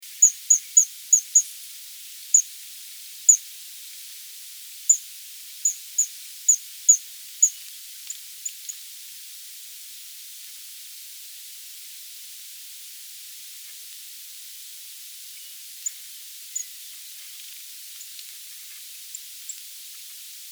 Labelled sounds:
Black-throated Sparrow (Amphispiza bilineata)
- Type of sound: call
- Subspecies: deserticola
- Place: Brewsters Ridge, Mesa Co., Colorado, United States
- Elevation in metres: 1500
- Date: 2015-04-23 07:27